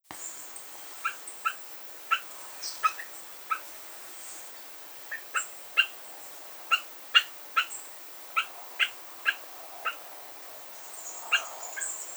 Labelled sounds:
Australian Crake (Porzana fluminea)
- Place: Bairnsdale, East Gippsland Shire, Victoria, Australia
- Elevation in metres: 1
- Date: 2021-02-03 18:30